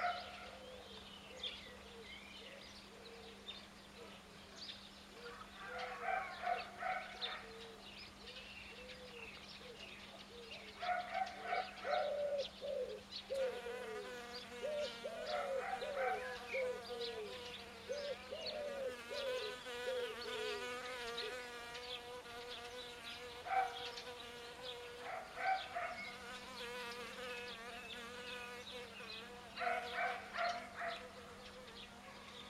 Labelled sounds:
Common Wood Pigeon (Columba palumbus)
- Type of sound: song